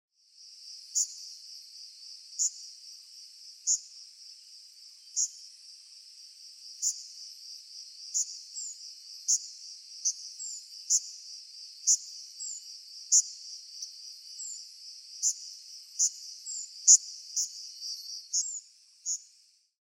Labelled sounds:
Yellow-vented Flowerpecker (Dicaeum chrysorrheum)
- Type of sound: call
- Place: Base of new road to Fraser's Hill. The Gap, Pahang, Malaysia
- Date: 2014-05-28 09:30